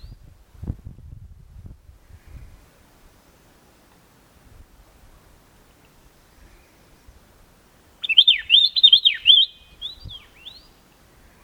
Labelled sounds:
Tawny-breasted Wren-Babbler (Spelaeornis longicaudatus)
- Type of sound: song